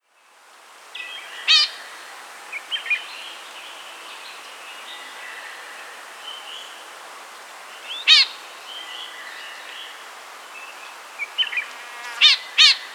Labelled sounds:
Ashy Woodswallow (Artamus fuscus)
- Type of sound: call, song
- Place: Doi Lang West Slope, Doi Pha Hom Pok National Park, Fang, Chiang Mai, Thailand
- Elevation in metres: 1700
- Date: 2021-03-22 17:31
- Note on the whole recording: Five individuals